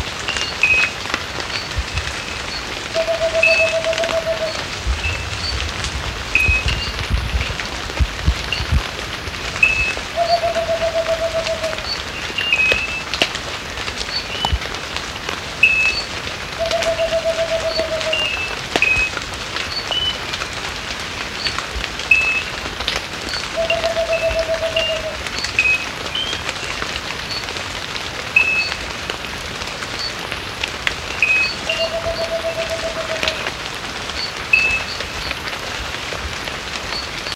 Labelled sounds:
White-throated Screech Owl (Megascops albogularis)
- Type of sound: song